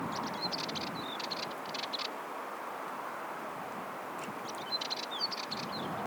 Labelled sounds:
Tristram's Warbler (Curruca deserticola)
- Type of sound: alarm call, song
- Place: Toufliht, Al Haouz, Marrakech-Tensift-Al Haouz, Morocco
- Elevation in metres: 1400
- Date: 2016-04-06 15:00
- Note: ME66. Unedited record. Same bird as XC318293 (song). Noise of a river in background